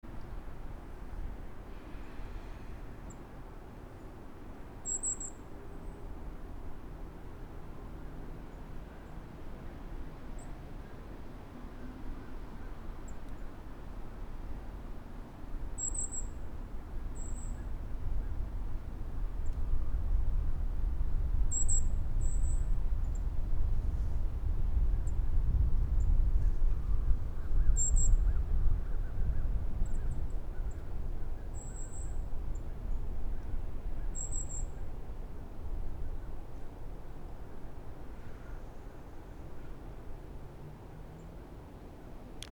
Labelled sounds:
Golden-crowned Kinglet (Regulus satrapa)
- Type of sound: call
- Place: Vestal, Broome County, New York, United States
- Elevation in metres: 320
- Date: 2018-12-21 15:30
- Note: Foraging GCKI